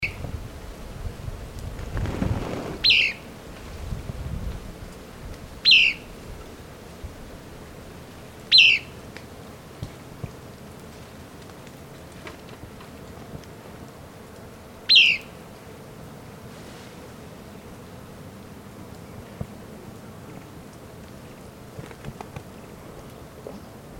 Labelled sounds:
Belted Flycatcher (Xenotriccus callizonus)
- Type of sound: call
- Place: Canyon del Sumidero, Chiapas, Mexico
- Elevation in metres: 850
- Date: 2015-01-21 08:00